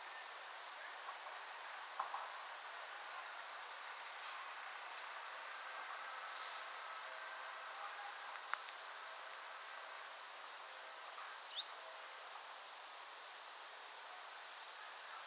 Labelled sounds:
Coal Tit (Periparus ater)
- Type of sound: call
- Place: Sítio de Cabanas, São Vicente, Braga, Braga, Portugal
- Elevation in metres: 150
- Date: 2022-01-27 10:03